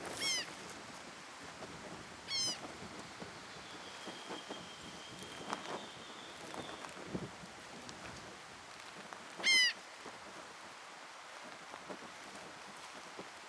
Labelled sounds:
Large-billed Tern (Phaetusa simplex)
- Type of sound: alarm call
- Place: Ex campo de Omar García, zona de la manga, costa lago Salto Grande, 7 km al Sur de Federación, Entre Ríos, Argentina
- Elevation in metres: 36
- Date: 2011-03-28 17:48